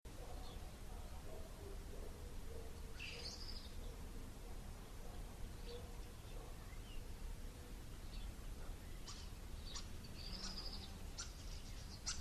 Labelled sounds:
Black Redstart (Phoenicurus ochruros)
- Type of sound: song
- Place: Tó, Mogadouro, Bragança, Portugal
- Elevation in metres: 750
- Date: 2017-09-03 06:00
- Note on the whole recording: Integrated area in the Douro International Park